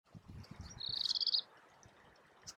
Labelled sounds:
Black Redstart (Phoenicurus ochruros)
- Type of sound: song
- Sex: male
- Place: Avers, Hinterrhein, Graubünden, Switzerland
- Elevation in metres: 2000
- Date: 2017-06-20 15:00